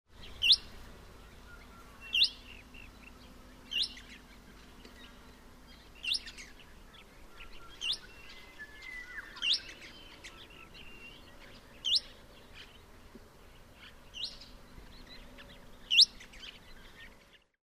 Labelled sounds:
Mulga Parrot (Psephotellus varius)
- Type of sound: call
- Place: Old Calder Highway, Hattah, Victoria, Australia
- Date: 2023-10-19 08:00